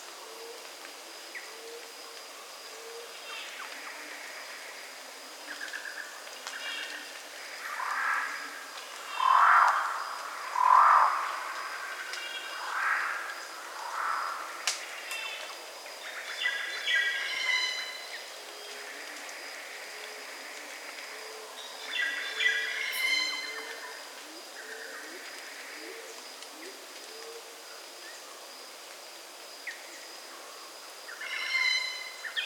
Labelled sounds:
Growling Riflebird (Ptiloris intercedens)
- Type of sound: song